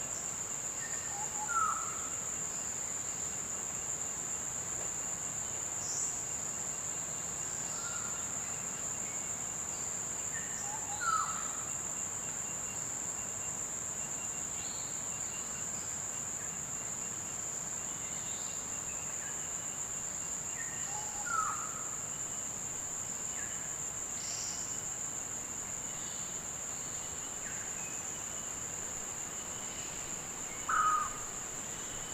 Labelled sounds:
Sao Tome Oriole (Oriolus crassirostris)
- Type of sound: song
- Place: Monte Carmo, Sao Tome
- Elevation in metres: 130
- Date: 2016-08-12 12:00